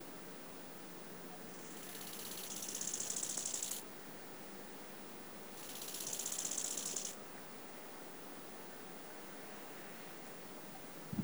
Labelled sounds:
Chorthippus biguttulus
- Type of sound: calling song
- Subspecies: biguttulus
- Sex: male
- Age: adult
- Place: Südtirol, Grödnertal, Plan bei Wolkenstein, Italy
- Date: 1992-08-21
- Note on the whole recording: Filename: 0546.wav; light: sunshine; tape: Sony UX-S90; tape no.: SO1/92:608-644; filter: microphone filter below 100 Hz